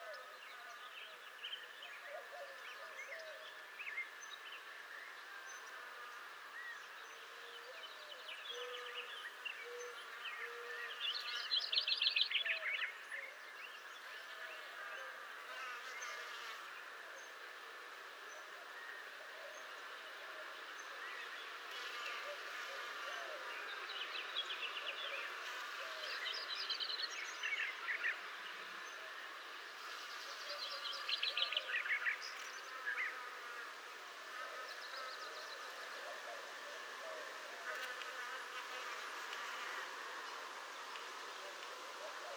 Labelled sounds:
Lincoln's Sparrow (Melospiza lincolnii)